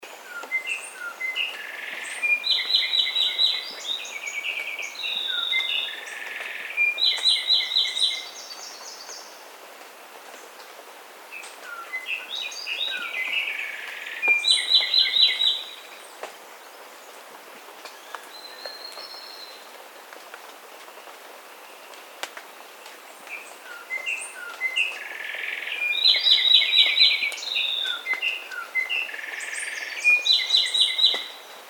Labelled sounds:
Sepia-brown Wren (Cinnycerthia olivascens)
- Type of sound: song
- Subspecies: olivascens
- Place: Tandayapa Valley, Pichincha, Ecuador
- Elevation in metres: 2250
- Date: 2001-02-10 06:30
- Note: Song duet from pair